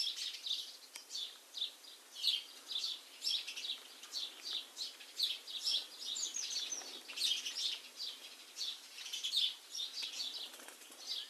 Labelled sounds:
House Sparrow (Passer domesticus)